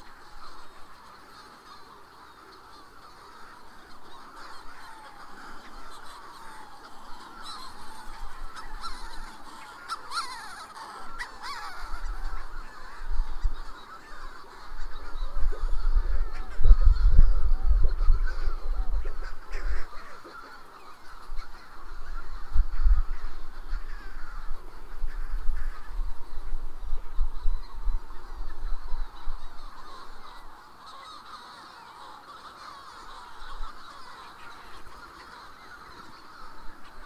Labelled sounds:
Manx Shearwater (Puffinus puffinus)